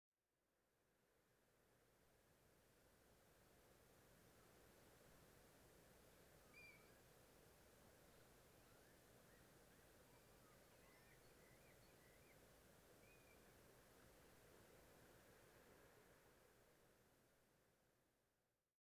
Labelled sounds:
European Golden Plover (Pluvialis apricaria)
- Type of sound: nocturnal flight call, song
- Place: Rùm, Highland Council, Scotland, United Kingdom
- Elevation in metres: 10
- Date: 2022-03-16 21:43